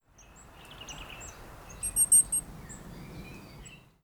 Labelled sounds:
Willow Tit (Poecile montanus)
- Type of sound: call
- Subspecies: montanus
- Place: Mercantour National Park (near Tende), Alpes-Maritimes, Provence-Alpes-Côte d'Azur, France
- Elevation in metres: 1700
- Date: 2015-04-14 18:30